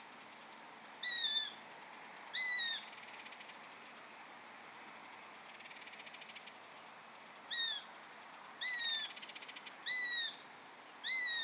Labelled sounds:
Eurasian Sparrowhawk (Accipiter nisus)
- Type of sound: begging call